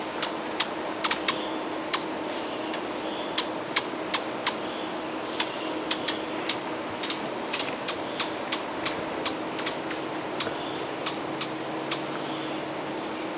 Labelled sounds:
Bronze-tailed Plumeleteer (Chalybura urochrysia)
- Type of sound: call, flight call
- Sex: male
- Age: adult
- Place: Teleférico, Rain Forest, Pococí, Limón Province, Costa Rica
- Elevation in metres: 420
- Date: 2024-02-04 07:30